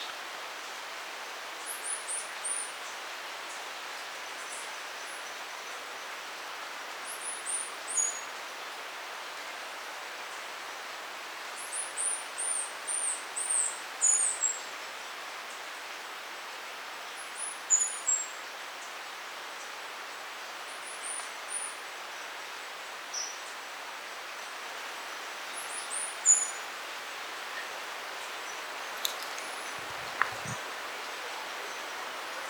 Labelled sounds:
Glistening-green Tanager (Chlorochrysa phoenicotis)
- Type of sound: song